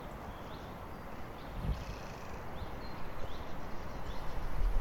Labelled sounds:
Mistle Thrush (Turdus viscivorus)
- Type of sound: call, flight call
- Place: Region Hannover (near Uetze), Niedersachsen, Germany
- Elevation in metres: 60
- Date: 2021-04-05 13:10